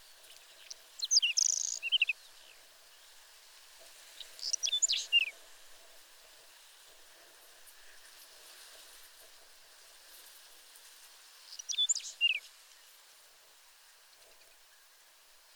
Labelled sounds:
Whinchat (Saxicola rubetra)
- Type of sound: song
- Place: Graignes-Mesnil-Angot, Manche, Normandie, France
- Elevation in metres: 0
- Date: 2019-05-05 09:00
- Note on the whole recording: Tascam DR05 & Wildtronics parabole. Ind. 1